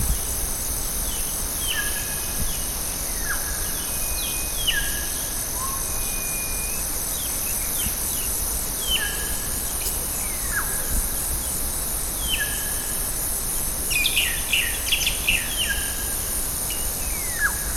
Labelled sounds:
White-eyed Starling (Aplonis brunneicapillus)